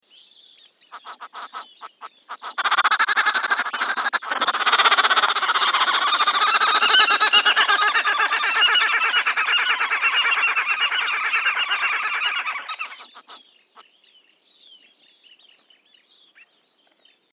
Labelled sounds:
Violet Wood Hoopoe (Phoeniculus damarensis)
- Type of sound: duet
- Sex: female, male
- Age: adult
- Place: Dordabis, Khomas Region, Namibia
- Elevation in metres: 1500
- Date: 1967-12-28 10:30